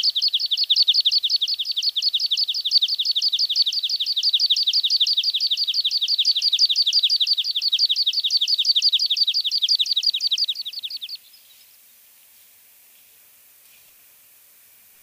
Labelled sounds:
Buff-bellied Pipit (Anthus rubescens)